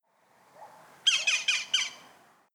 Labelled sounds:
European Green Woodpecker (Picus viridis)
- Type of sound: call
- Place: Villeneuve-sur-Vère, Tarn, Occitanie, France
- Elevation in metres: 280
- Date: 2020-08-06 06:10